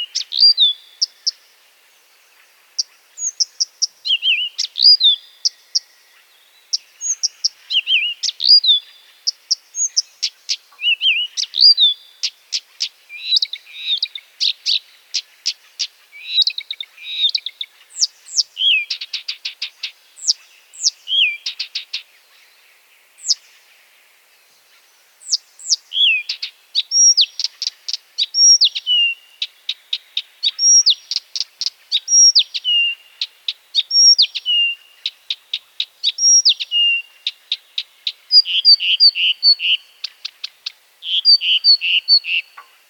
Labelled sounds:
Blyth's Reed Warbler (Acrocephalus dumetorum)
- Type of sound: song